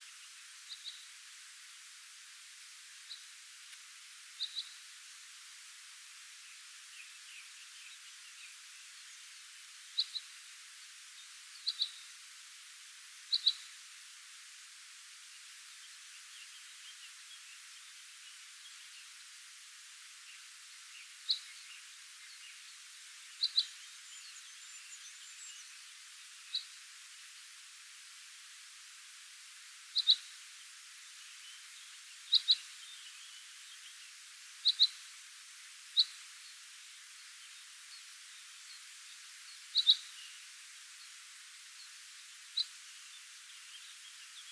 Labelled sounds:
Common Chaffinch (Fringilla coelebs)
- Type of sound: alarm call, call
- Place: Stadtwald Augsburg, WEST OF LANGES GERÄUMT, Germany
- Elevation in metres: 500
- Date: 2015-06-05 18:30